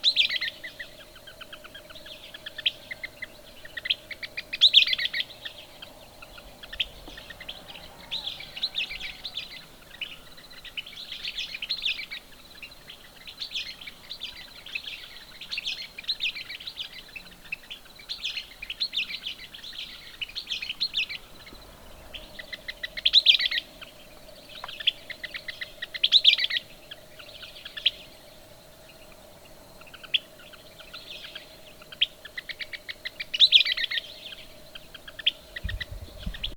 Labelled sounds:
Western Kingbird (Tyrannus verticalis)
- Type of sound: song